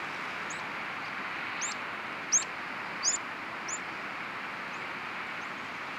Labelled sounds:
European Rock Pipit (Anthus petrosus)
- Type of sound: flight call
- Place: Île-de-Sein, Finistère, Bretagne, France
- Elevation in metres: 0
- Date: 2019-10-09 09:00